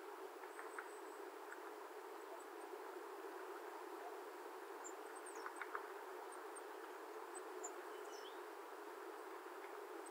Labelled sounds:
Eurasian Blue Tit (Cyanistes caeruleus)
- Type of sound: call